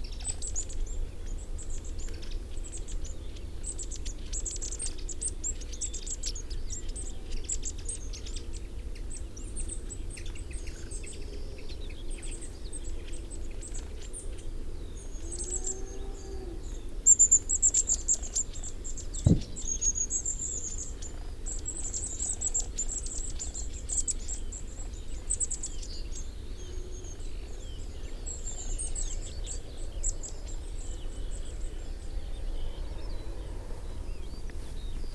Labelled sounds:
Long-tailed Tit (Aegithalos caudatus)
- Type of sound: call